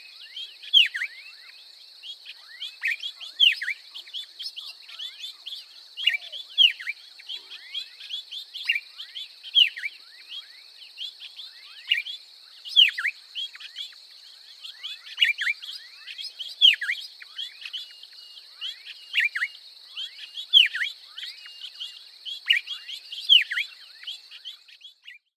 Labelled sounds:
Yellow-tinted Honeyeater (Ptilotula flavescens)
- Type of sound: dawn song